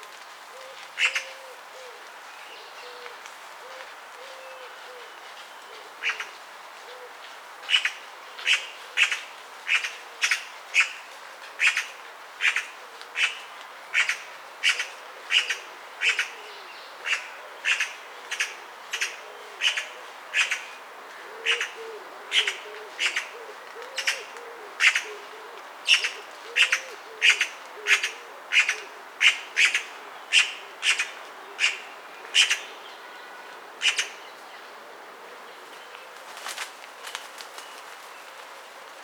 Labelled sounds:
Eurasian Magpie (Pica pica)
- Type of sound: call